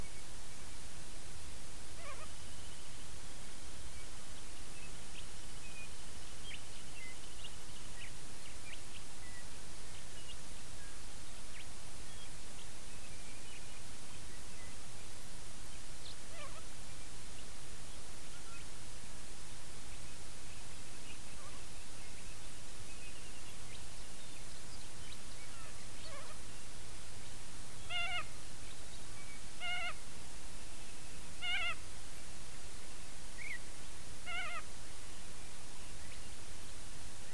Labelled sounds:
Little Corella (Cacatua sanguinea)
- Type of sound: call
- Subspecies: gymnopis
- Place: Packsaddle, Unincorporated Far West, New South Wales, Australia
- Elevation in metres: 160
- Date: 2017-01-23 07:33